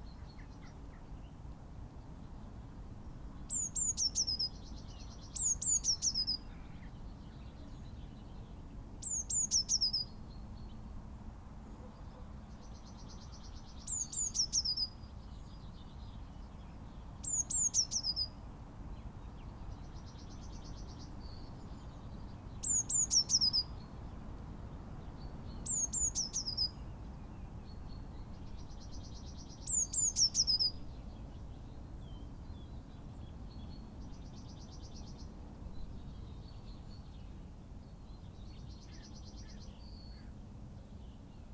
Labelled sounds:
Eurasian Blue Tit (Cyanistes caeruleus)
- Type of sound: call